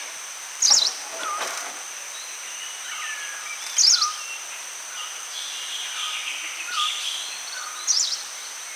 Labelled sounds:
Green Warbler (Phylloscopus nitidus)
- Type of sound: call
- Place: Kitulgala, Sri Lanka
- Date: 2022-02-24 06:51